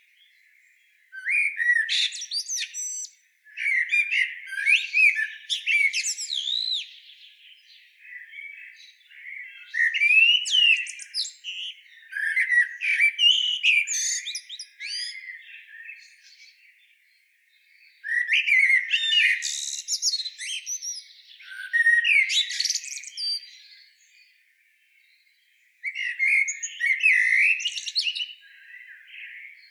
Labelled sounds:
Common Blackbird (Turdus merula)
- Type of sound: song